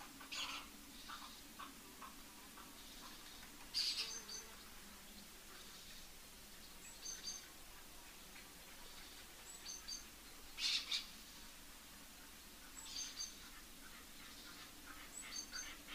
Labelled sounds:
Lesser Kestrel (Falco naumanni)